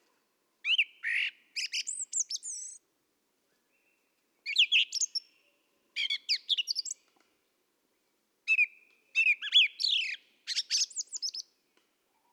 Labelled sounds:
Song Thrush (Turdus philomelos)
- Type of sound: song